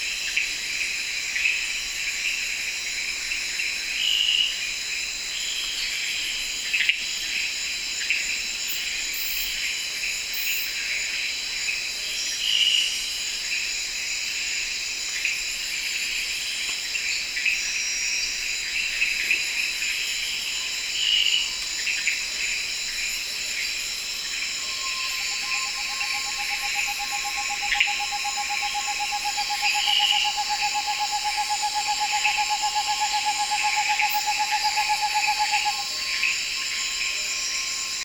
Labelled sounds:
Rufescent Screech Owl (Megascops ingens)